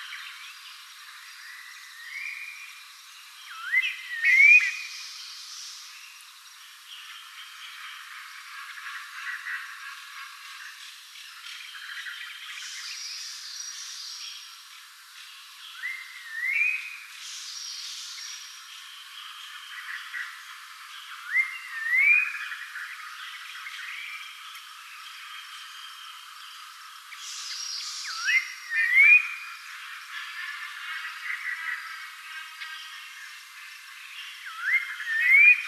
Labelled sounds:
Tanzanian Illadopsis (Illadopsis distans)
- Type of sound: song